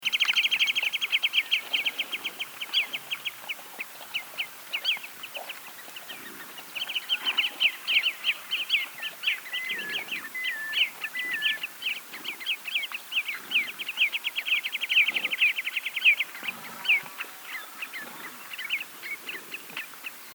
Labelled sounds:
Marsh Sandpiper (Tringa stagnatilis)
- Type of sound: call, alarm calls?
- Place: Bayan Nuur, Mongolia
- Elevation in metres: 950
- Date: 2017-06-04 04:08